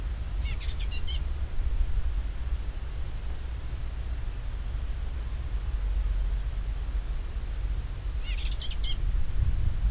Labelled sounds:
Dartford Warbler (Curruca undata)
- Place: Sentiero per Filicudi Siccagni (near Filicudi Porto), Provincia di Messina, Sicilia, Italy
- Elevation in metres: 440
- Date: 2021-07-14 07:40